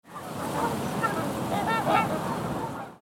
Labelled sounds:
Trumpeter Swan (Cygnus buccinator)
- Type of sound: call
- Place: Minnesota Valley NWR, Old Cedar Ave Bridge, Hennepin, Minnesota, United States
- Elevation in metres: 200
- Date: 2012-03-10 08:04
- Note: 4 swans among a large group of other waterfowl sitting on the lake ice along the edge of an area of open water